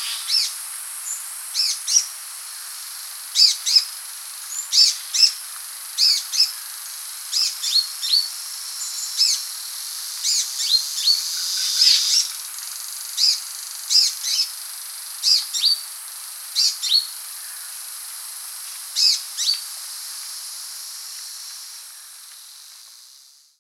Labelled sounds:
Plain Sunbird (Anthreptes simplex)
- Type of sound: begging call